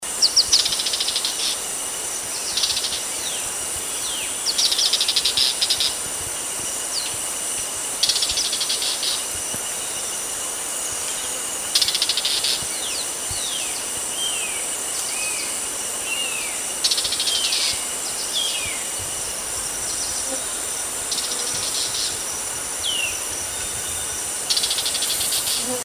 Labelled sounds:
Fraser's Forest Flycatcher (Fraseria ocreata)
- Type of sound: call
- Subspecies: prosphora
- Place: Antwikwaa, Kakum National Park, Ghana
- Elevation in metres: 200
- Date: 2010-03-04
- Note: an immature Blue Cuckooshrike is calling in the background